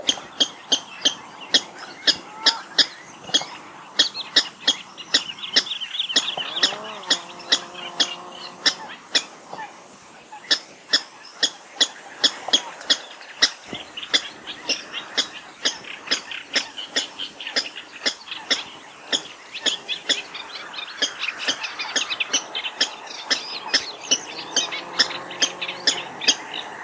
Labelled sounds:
Water Rail (Rallus aquaticus)
- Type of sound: song
- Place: Saint-Nazaire-de-Pézan, Hérault, Occitanie, France
- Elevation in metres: 0
- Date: 2017-05-03 22:00